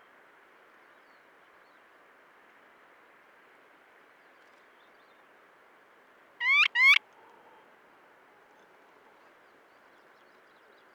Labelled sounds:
Surfbird (Calidris virgata)
- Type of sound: call